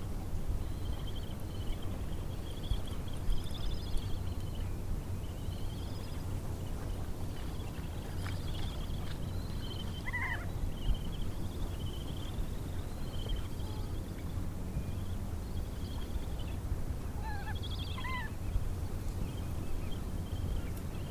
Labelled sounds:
Crab-plover (Dromas ardeola)